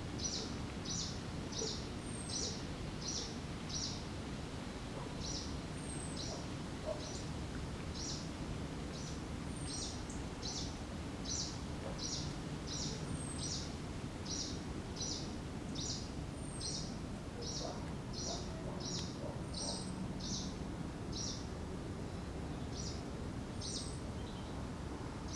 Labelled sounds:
Greenish Warbler (Phylloscopus trochiloides)
- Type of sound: call